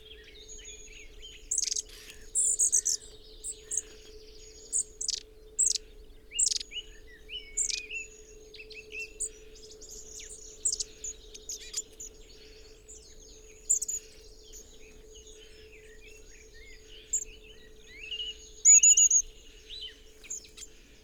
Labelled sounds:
Long-tailed Tit (Aegithalos caudatus)
- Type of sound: call
- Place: Ryedale District (near West Lutton), North Yorkshire, England, United Kingdom
- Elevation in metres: 90
- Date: 2017-06-20 06:51
- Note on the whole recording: Long-tailed tit song ... not filtered ... parabolic ... background noise